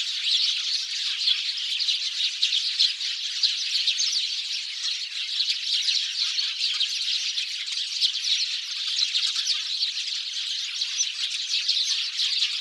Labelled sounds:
Eurasian Tree Sparrow (Passer montanus)
- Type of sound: song